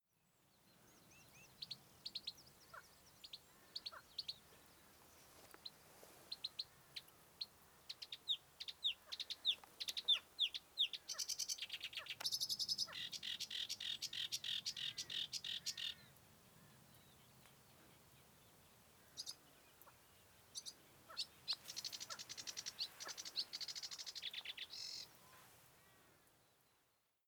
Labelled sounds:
Sedge Warbler (Acrocephalus schoenobaenus)
- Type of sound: call, song
- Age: adult
- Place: Stert Point, Somerset, England, United Kingdom
- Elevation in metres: 10
- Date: 2022-05-14 09:00